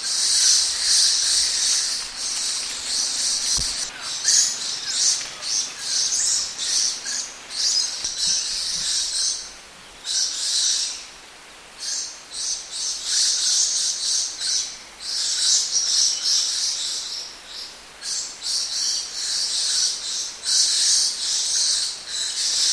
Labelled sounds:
Olive-headed Lorikeet (Trichoglossus euteles)
- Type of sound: call